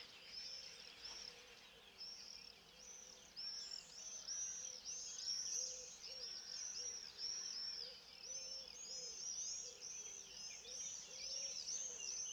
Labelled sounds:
Common Swift (Apus apus)
- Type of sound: flight call